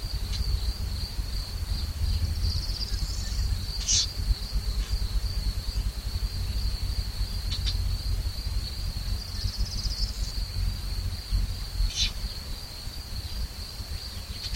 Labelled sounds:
Barred Warbler (Curruca nisoria)